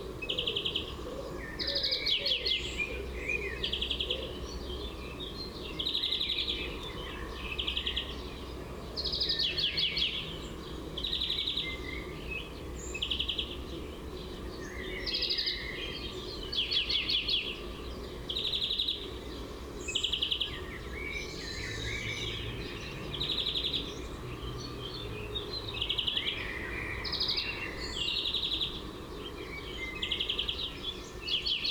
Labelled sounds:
European Greenfinch (Chloris chloris)
- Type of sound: song